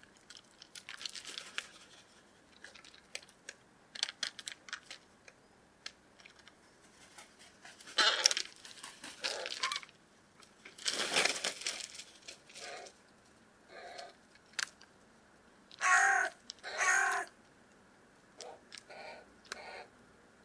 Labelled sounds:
Hooded Crow (Corvus cornix)
- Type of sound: call